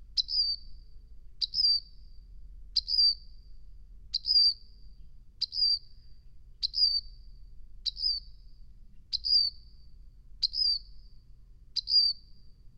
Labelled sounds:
Rock Wren (Salpinctes obsoletus)
- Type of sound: call